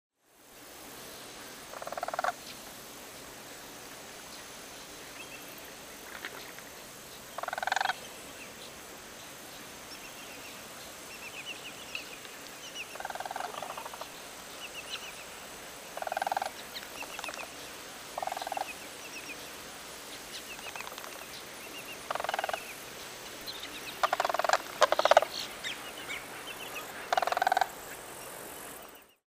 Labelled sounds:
Sandhill Crane (Antigone canadensis)
- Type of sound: flight call
- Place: River Lakes Conservation Area near Viera, Brevard Co, Florida, United States
- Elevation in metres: 0
- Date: 2018-10-08 09:03